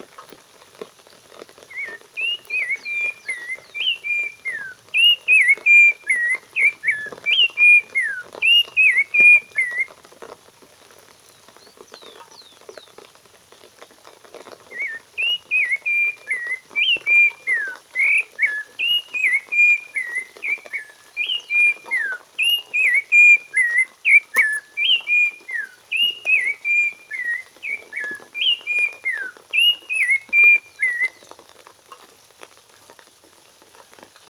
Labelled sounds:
Rufous-bellied Thrush (Turdus rufiventris)
- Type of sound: song